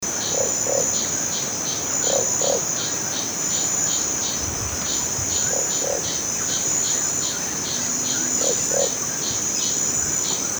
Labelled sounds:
Tanimbar Boobook (Ninox forbesi)
- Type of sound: song
- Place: Tanimbar Islands: Site 2 Yamdena, Maluku, Indonesia
- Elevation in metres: 60
- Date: 2012-08-19 19:40